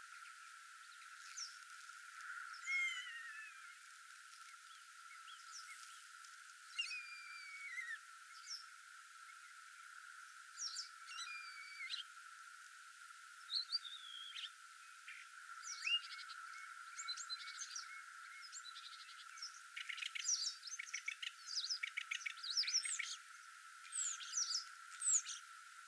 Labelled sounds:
Common Starling (Sturnus vulgaris)